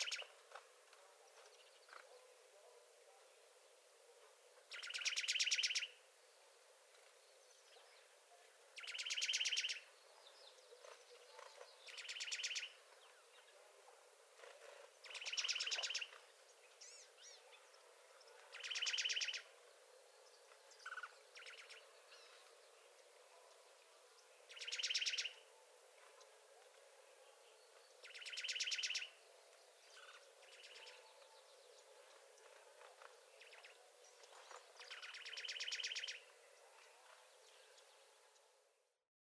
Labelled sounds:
Juniper Titmouse (Baeolophus ridgwayi)